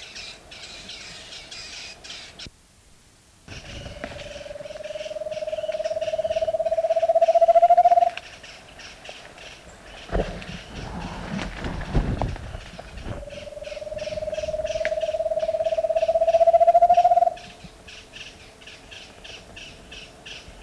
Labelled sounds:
Undulated Antpitta (Grallaria squamigera)
- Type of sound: song